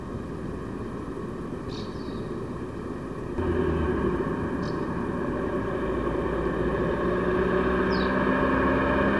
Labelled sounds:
Common House Martin (Delichon urbicum)
- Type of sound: nocturnal flight call
- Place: Bünde, Nordrhein - Westfalen, Germany
- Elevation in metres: 78
- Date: 2023-09-03 22:00
- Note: The interval between the first and second call was shortened somewhat, otherwise no further modifications